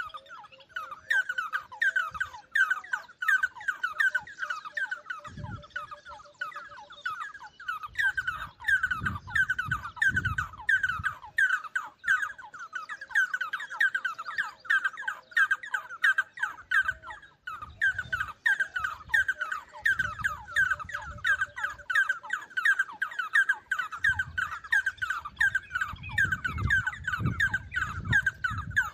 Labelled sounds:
Red-and-yellow Barbet (Trachyphonus erythrocephalus)